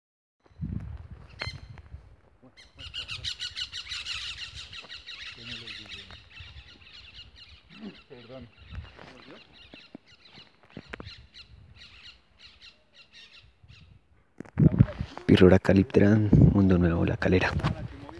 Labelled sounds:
Flame-winged Parakeet (Pyrrhura calliptera)
- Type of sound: call
- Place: PNN Chingaza, El Manzano - Mundo Nuevo, La Calera, Cundinamarca, Colombia
- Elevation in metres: 2900
- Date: 2016-01-30 09:00
- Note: grupo de 8 individuos